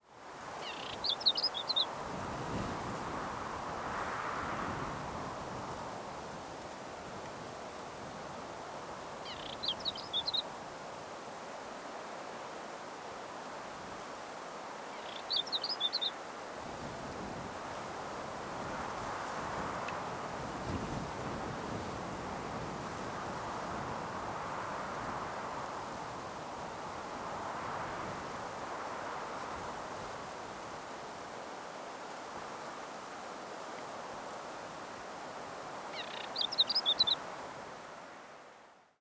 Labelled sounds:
African Desert Warbler (Curruca deserti)
- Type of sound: song
- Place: Ksar Ghilane, Douz, Kebili, Tunisia
- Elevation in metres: 220
- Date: 2016-02-16 11:10